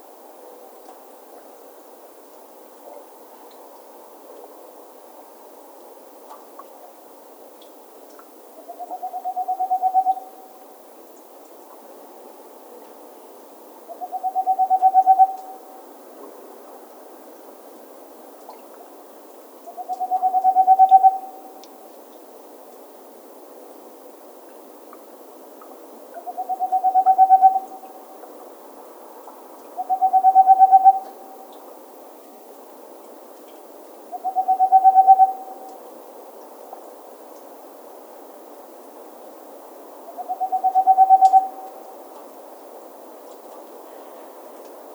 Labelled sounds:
Boreal Owl (Aegolius funereus)
- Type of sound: song